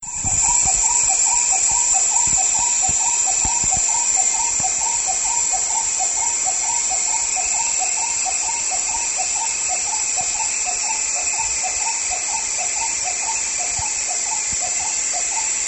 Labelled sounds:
Black-eared Wood Quail (Odontophorus melanotis)
- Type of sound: song
- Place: 3 Quebradas camp, Saslaya National Park, Nicaragua
- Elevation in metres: 800
- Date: 2014-04-08 18:00
- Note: At least 2 birds singing